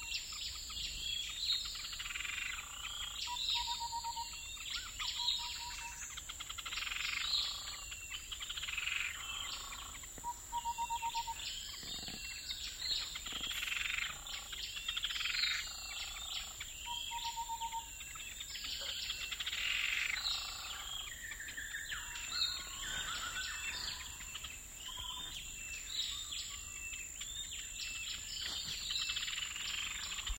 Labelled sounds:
Grey-hooded Babbler (Cyanoderma bicolor)
- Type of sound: song